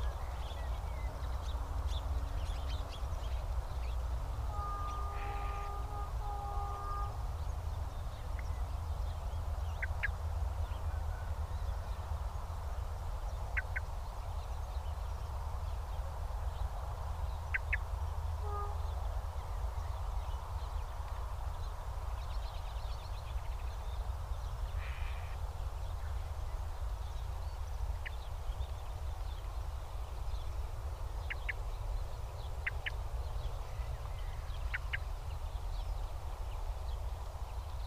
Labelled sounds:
Common Blackbird (Turdus merula)
- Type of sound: call